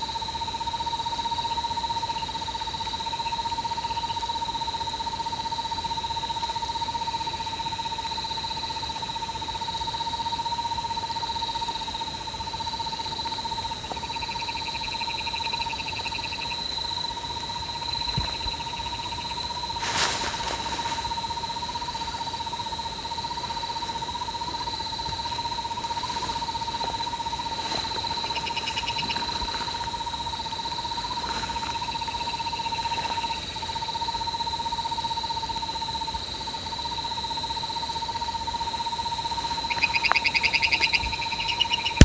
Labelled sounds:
Buff-fronted Owl (Aegolius harrisii)
- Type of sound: song